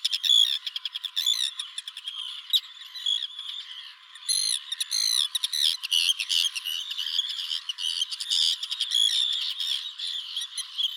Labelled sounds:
Arctic Tern (Sterna paradisaea)